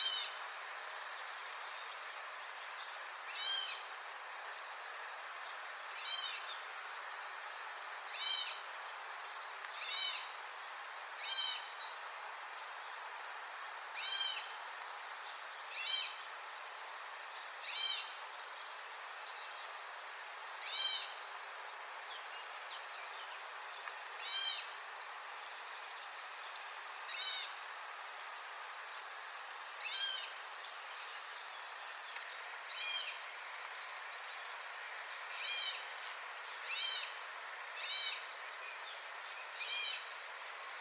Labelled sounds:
Water Rail (Rallus aquaticus)
- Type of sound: begging call